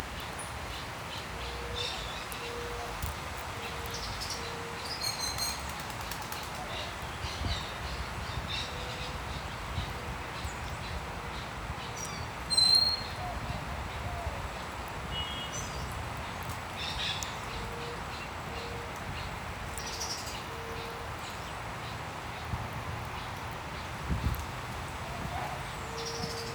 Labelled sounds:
Zenaida Dove (Zenaida aurita)
- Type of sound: song
- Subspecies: zenaida
- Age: adult
- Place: Carolina, Puerto Rico
- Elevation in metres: 10
- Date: 2022-06-01 11:40
- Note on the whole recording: Filtered for wind. Song very similar to Mourning Dove, though there is a subtle but noticeable difference